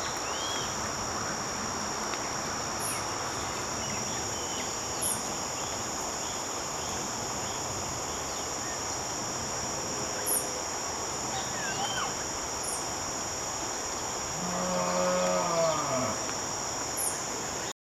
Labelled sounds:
Viridian Dacnis (Dacnis viguieri)
- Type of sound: song